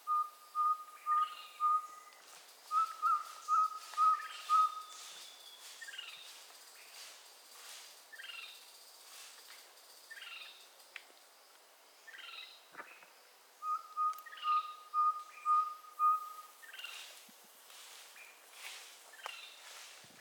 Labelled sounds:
Subtropical Pygmy Owl (Glaucidium parkeri)
- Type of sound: song